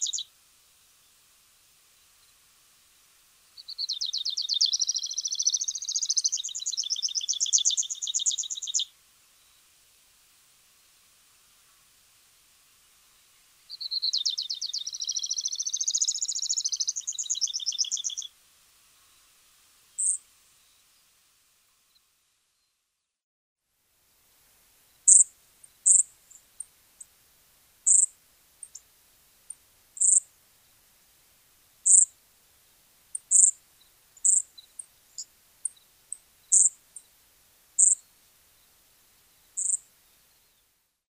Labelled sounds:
Pampas Pipit (Anthus chacoensis)